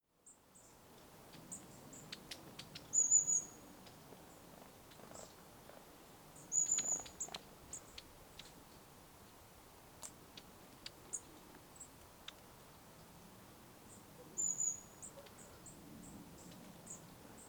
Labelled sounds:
Long-tailed Tit (Aegithalos caudatus)
- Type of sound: call, flight call
- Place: Tychy, Tychy, śląskie, Poland
- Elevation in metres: 240
- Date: 2020-09-06 17:30
- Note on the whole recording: Mixed forest, MKE 600, ZOOM H5. One interval shortened